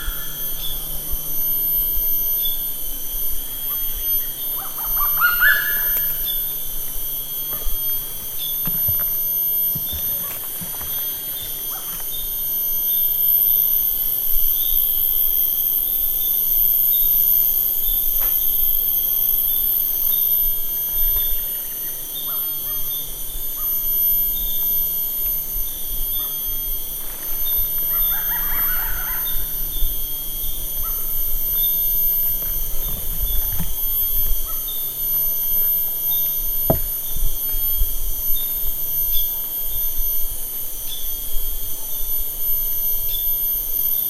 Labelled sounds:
Bushy-crested Hornbill (Anorrhinus galeritus)
- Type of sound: call